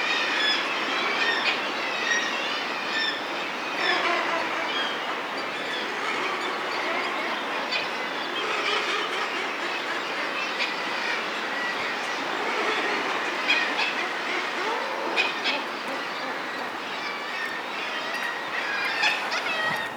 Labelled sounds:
Thick-billed Murre (Uria lomvia)